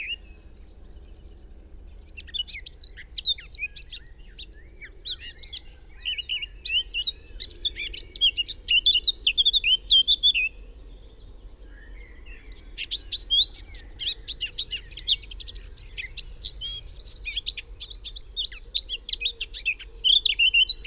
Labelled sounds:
Eurasian Blackcap (Sylvia atricapilla)
- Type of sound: song
- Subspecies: atricapilla
- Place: Ryedale District (near West Lutton), North Yorkshire, England, United Kingdom
- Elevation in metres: 100
- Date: 2018-05-05 06:30